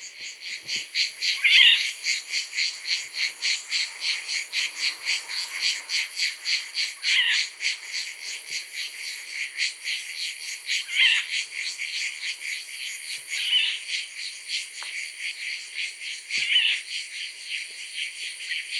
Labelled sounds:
Eurasian Golden Oriole (Oriolus oriolus)